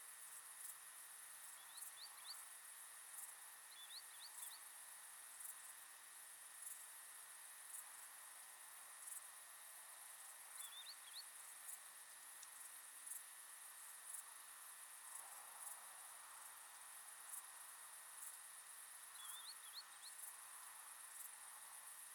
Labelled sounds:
Green Sandpiper (Tringa ochropus)
- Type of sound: nocturnal flight call
- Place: Saint-Pavace, Sarthe, Pays de la Loire, France
- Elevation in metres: 50
- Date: 2022-07-22 00:30